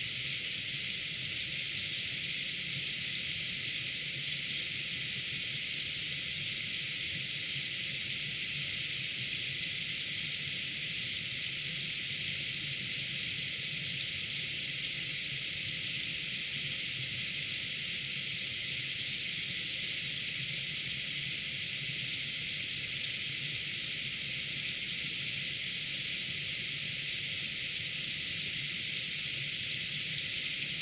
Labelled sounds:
White-throated Dipper (Cinclus cinclus)